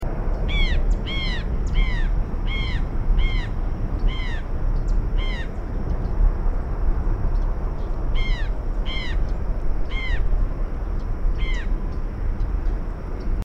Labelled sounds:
Brown Jay (Psilorhinus morio)
- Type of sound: song
- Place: Minatitlan, refineria de SAnta Alejandrina, Veracruz, Mexico
- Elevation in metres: 40
- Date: 2013-03-13 10:00
- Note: Bird seen, dark belly, adult bird